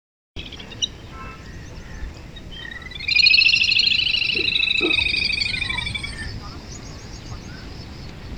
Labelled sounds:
Little Grebe (Tachybaptus ruficollis)
- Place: Virar, Thane, Maharashtra, India
- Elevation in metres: 0
- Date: 2021-07-01 16:30